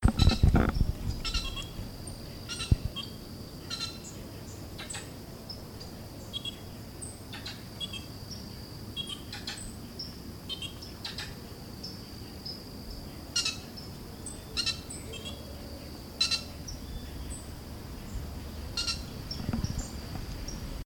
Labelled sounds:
Plush-crested Jay (Cyanocorax chrysops)
- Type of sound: alarm call, call
- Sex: female, male
- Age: adult
- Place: São Bento do Sul, São Bento do Sul, Santa Catarina, Brazil
- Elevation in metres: 900
- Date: 2020-04-03 08:30
- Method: field recording, in the hand